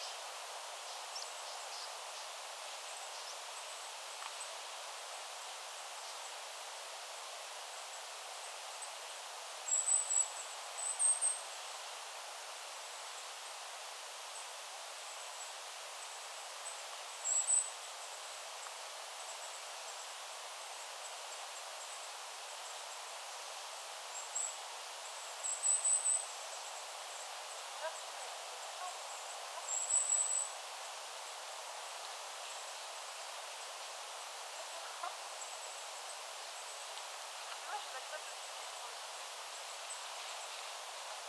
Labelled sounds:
Goldcrest (Regulus regulus)